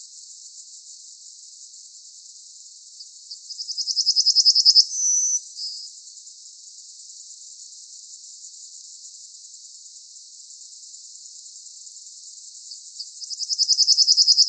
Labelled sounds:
Yellowhammer (Emberiza citrinella)
- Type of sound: song